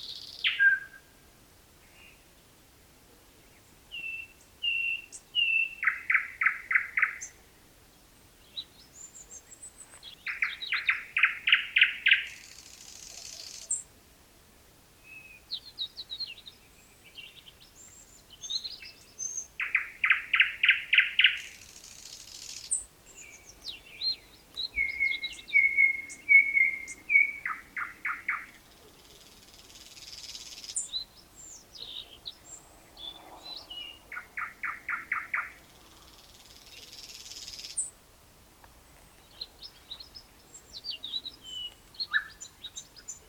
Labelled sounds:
Thrush Nightingale (Luscinia luscinia)
- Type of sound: song